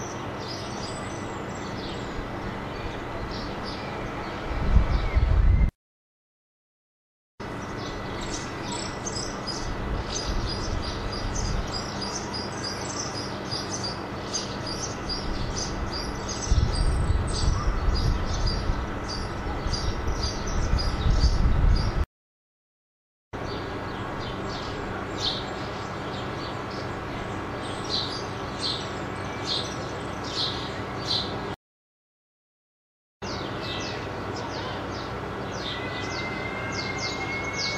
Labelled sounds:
Little Swift (Apus affinis)
- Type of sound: flight call